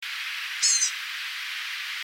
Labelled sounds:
Blue-grey Gnatcatcher (Polioptila caerulea)
- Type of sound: call
- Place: Slough Trail, 92nd-Glass Plant Rd, Portland, Multnomah County, Oregon, United States
- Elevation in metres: 10
- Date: 2019-01-04 14:03